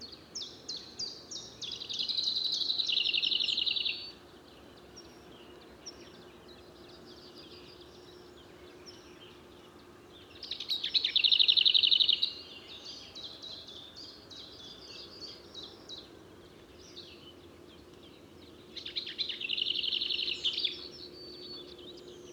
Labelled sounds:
Lesser Whitethroat (Curruca curruca)
- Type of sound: song
- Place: Mežmuiža, Valles pagasts, Latvia
- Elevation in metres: 40
- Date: 2006-05-09 09:07